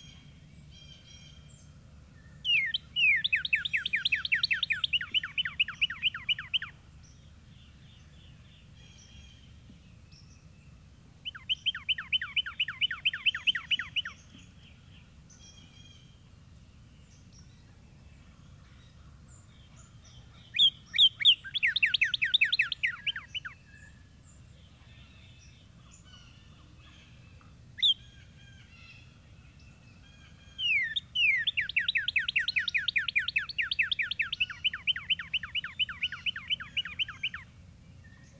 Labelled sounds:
Northern Cardinal (Cardinalis cardinalis)
- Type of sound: song